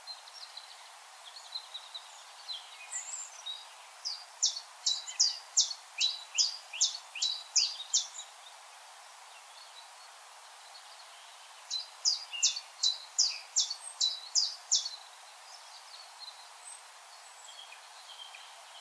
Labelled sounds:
Common Chiffchaff (Phylloscopus collybita)
- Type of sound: song